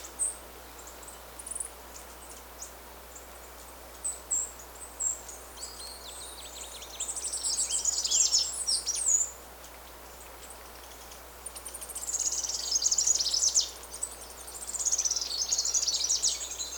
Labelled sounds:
Citrine Warbler (Myiothlypis luteoviridis)
- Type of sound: song